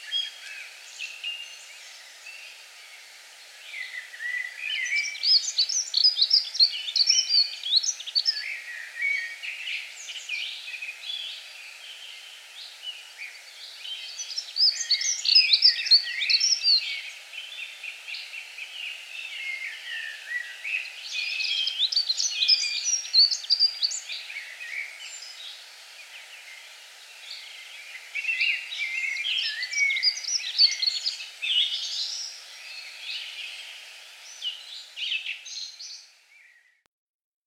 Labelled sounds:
Dunnock (Prunella modularis)
- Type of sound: song